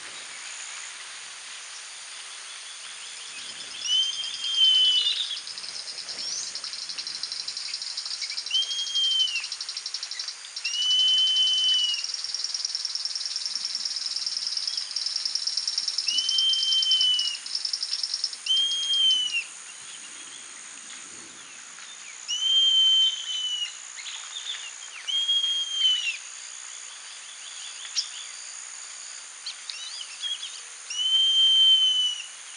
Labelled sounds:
Rusty-margined Flycatcher (Myiozetetes cayanensis)